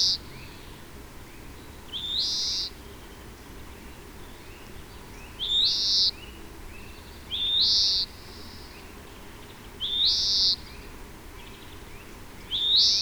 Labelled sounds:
European Greenfinch (Chloris chloris)
- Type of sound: song